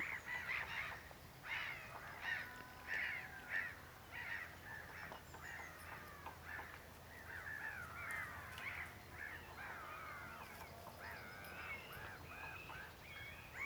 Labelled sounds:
Black-headed Gull (Chroicocephalus ridibundus)
- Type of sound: call, flight call
- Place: Bratislava, Bratislava IV, Bratislava Region, Slovakia
- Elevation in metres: 140
- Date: 2023-03-12 10:00